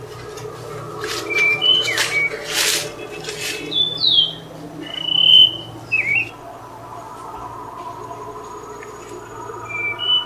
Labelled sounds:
White-tailed Flycatcher (Cyornis concretus)
- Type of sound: song
- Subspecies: cyaneus
- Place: Nam Kading, Laos
- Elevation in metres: 500
- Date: 2015-02-03 15:30